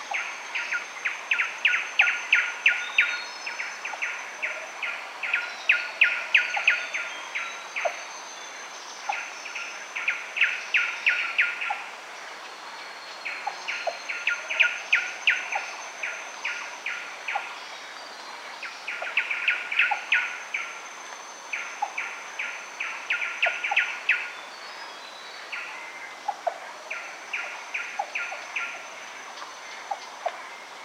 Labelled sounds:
Pin-striped Tit-Babbler (Mixornis gularis)
- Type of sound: song